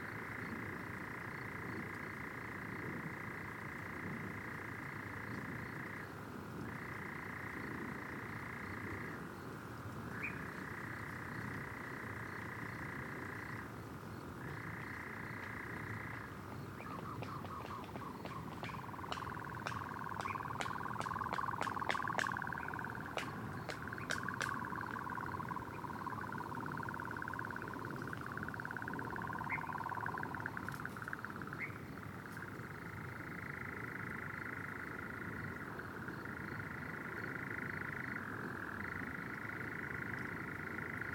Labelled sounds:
European Nightjar (Caprimulgus europaeus)
- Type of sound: duet, song
- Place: Arrondissement de Saint-Jean-d'Angély (near Bords), Charente-Maritime, Nouvelle-Aquitaine, France
- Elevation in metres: 20
- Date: 2022-07-10 23:30